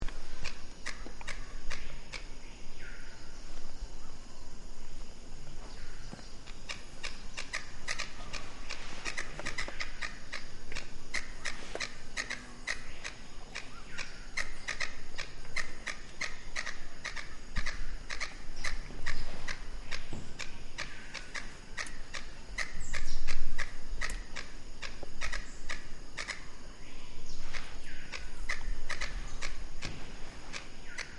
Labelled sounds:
Red-necked Aracari (Pteroglossus bitorquatus)
- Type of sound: song
- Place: Cristalino Jungle Lodge, MT, Brazil
- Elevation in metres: 260
- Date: 2011-09-26 06:37